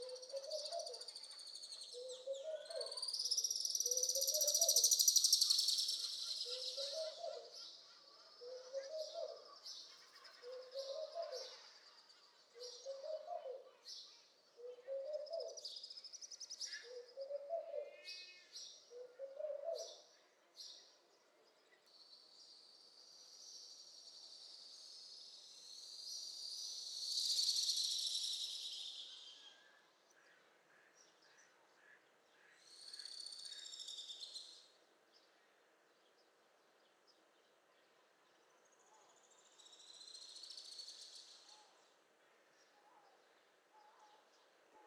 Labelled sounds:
Alpine Swift (Tachymarptis melba)
- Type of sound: flight call